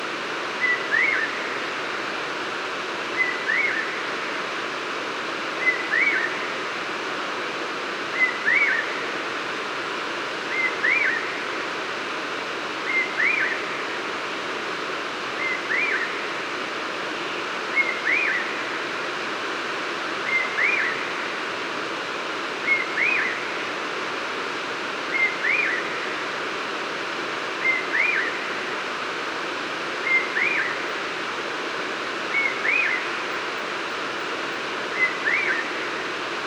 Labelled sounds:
Large Hawk-Cuckoo (Hierococcyx sparverioides)
- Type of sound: song
- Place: Wuling, Taiwan
- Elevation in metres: 1700
- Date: 2020-06-22 04:30
- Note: Noise from nearby stream was included